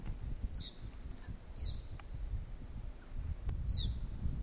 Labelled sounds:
Sinaloa Martin (Progne sinaloae)
- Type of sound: call
- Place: KM129.9 on Highway 200 between Tecopan and Playa Azul, Michoacan, Mexico
- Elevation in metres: 139
- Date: 2010-06-01